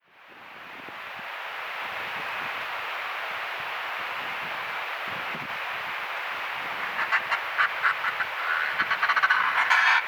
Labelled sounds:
Northern Fulmar (Fulmarus glacialis)
- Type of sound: call
- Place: Old Hunstanton, Norfolk, England, United Kingdom
- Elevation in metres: 10
- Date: 2020-05-16 9:40
- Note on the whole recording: Comments: Birds in a breeding colony. Three birds in the recording. Same colony as XC558935 and XC559128. Recording modifications: HPF 700 Hz, 12 dB; normalised peak amplitude to -3.0 dB. Modified using Audacity. Recorded using Olympus LS-P1. Habitat (inc. vegetation and level): Cliffs near a sandy/rocky beach. Behaviour: Two birds roosting on a cliff shelf, third one flying in trying to land. Birds roosting responding to a landing bird. Sex (with ID cues): N/A. Weather and other conditions: Sunny and windy morning. Comments on other birds: None